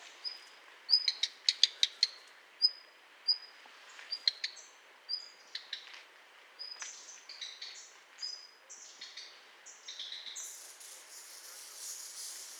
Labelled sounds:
Black Redstart (Phoenicurus ochruros)
- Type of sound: alarm call, begging call, call
- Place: Port-Vendres, Pyrénées-Orientales, Occitanie, France
- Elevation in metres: 40
- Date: 2018-05-20 06:00